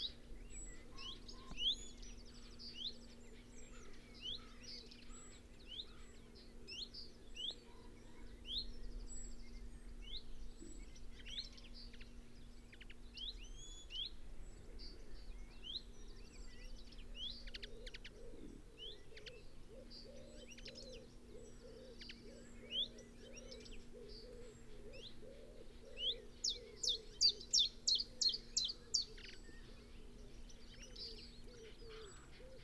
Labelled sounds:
Common Chiffchaff (Phylloscopus collybita)
- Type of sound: call, song
- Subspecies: collybita
- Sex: male
- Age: adult
- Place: Ryedale District (near West Lutton), North Yorkshire, England, United Kingdom
- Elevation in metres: 100
- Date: 2022-04-17 06:58
- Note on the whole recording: Chiffchaff call ... song ... not edited ...background noise ... and distant peacocks